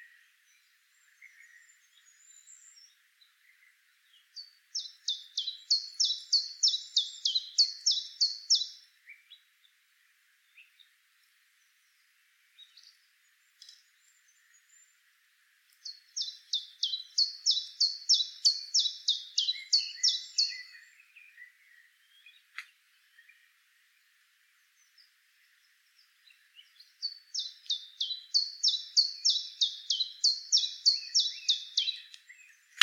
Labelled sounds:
Common Chiffchaff (Phylloscopus collybita)
- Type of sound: song